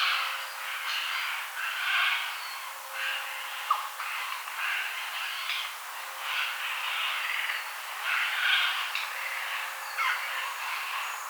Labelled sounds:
Eurasian Jay (Garrulus glandarius)